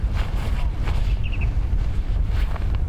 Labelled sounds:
Ruddy Turnstone (Arenaria interpres)
- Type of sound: flight call
- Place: Nummer Een, Nummer Een (near Hoofdplaat), Sluis, Zeeland, Netherlands
- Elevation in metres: 0
- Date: 2023-01-28 10:00